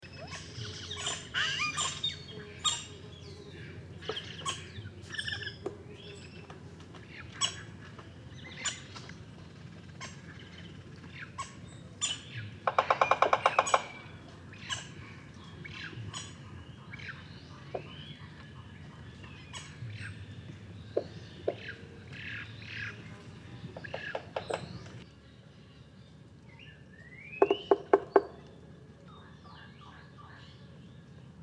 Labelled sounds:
Pale-billed Woodpecker (Campephilus guatemalensis)
- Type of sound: call, drumming
- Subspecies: nelsoni
- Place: Tecuitata (pueblo), Nayarit, Mexico
- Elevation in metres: 500
- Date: 2019-04-28 08:27